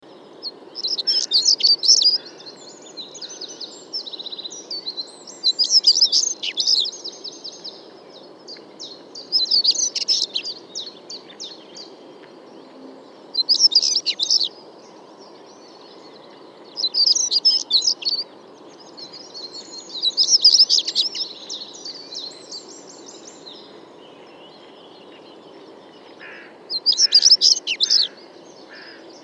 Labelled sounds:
European Stonechat (Saxicola rubicola)
- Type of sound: call, song
- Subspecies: rubicola
- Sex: male
- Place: Forêt de Sénart (near Montgeron), Essonne, Île-de-France, France
- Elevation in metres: 80
- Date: 2016-04-06 07:30